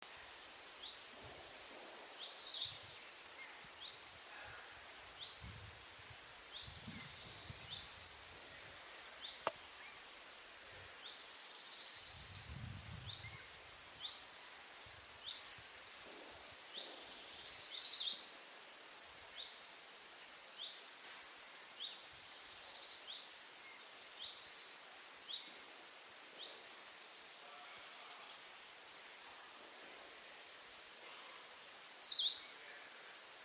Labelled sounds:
Eurasian Treecreeper (Certhia familiaris)
- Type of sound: song
- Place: Porkkalanniemi, Kirkkonummi, Uusimaa, Finland
- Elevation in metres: 30
- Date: 2015-04-19 11:14